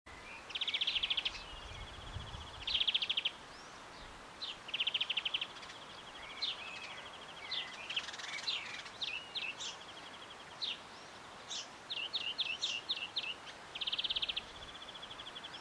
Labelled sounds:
European Greenfinch (Chloris chloris)
- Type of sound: song
- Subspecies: aurantiiventris
- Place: parque porzuna, mairena del aljarafe, sevilla, andalucía, Spain
- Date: 2015-05-05